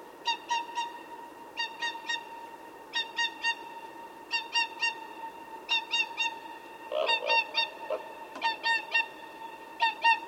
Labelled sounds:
Whooper Swan (Cygnus cygnus)